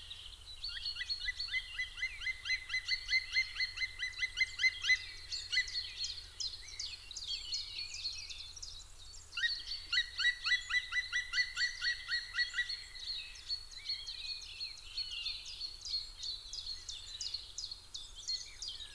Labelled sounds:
Common Chiffchaff (Phylloscopus collybita)
- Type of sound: song